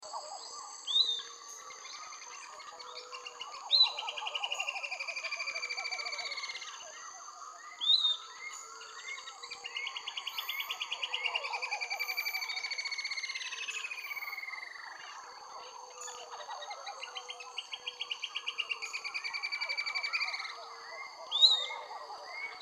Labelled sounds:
Piratic Flycatcher (Legatus leucophaius)
- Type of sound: call
- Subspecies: leucophaius
- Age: adult
- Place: Puerto Ballivian, Trinidad, Bolivia
- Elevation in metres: 150
- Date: 2021-11-11 05:57